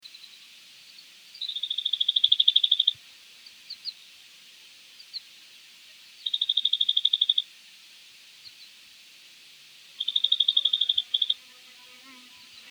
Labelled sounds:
Karoo Lark (Calendulauda albescens)
- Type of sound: call
- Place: Kagga Kamma PNR, Western Cape, South Africa
- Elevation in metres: 1100
- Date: 2017-09-28 07:30
- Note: Clicking trills from a bird perched on a bush